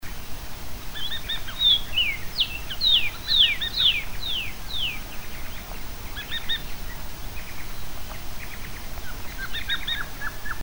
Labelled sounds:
White-whiskered Spinetail (Synallaxis candei)
- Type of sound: song
- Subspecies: venezuelensis
- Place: Sabana Grande (aprox 20 km al W de la ciudad de Riohacha), Municipio Riohacha, La Guajira, Colombia
- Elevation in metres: 3
- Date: 2000-11-01